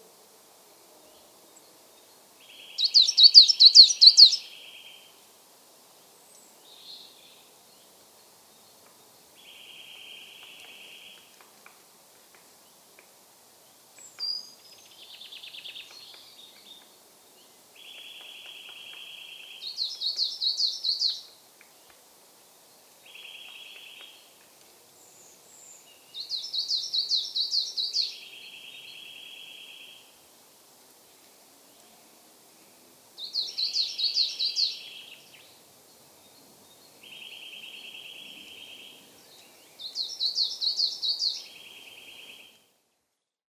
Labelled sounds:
Coal Tit (Periparus ater)
- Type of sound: song